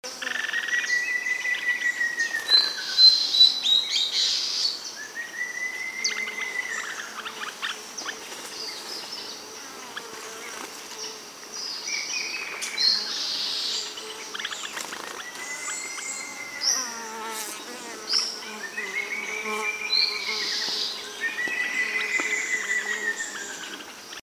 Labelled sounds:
Ochre-rumped Antbird (Drymophila ochropyga)
- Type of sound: female song, song
- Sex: male
- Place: Boa Nova, BA - wet forest, Brazil
- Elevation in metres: 700
- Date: 2002-07-24 11:27